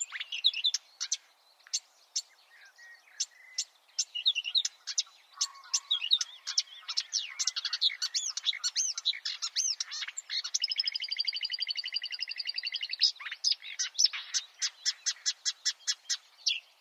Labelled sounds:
Marsh Warbler (Acrocephalus palustris)
- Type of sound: song